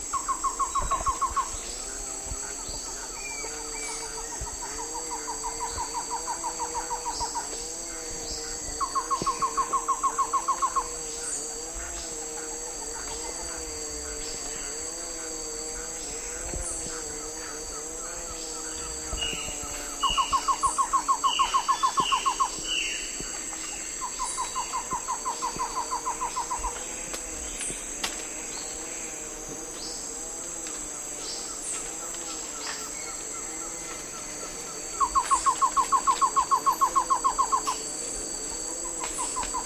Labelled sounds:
Cocha Antshrike (Thamnophilus praecox)
- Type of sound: song